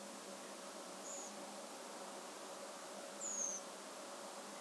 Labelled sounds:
Redwing (Turdus iliacus)
- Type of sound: call, flight call, nocturnal flight call
- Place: Knott End-on-Sea, Fylde, Lancashire, England, United Kingdom
- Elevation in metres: 0
- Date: 2021-11-10 23:43